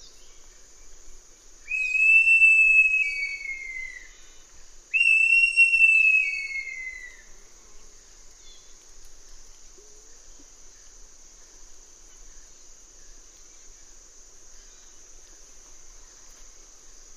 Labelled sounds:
Long-tailed Hawk (Urotriorchis macrourus)
- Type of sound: call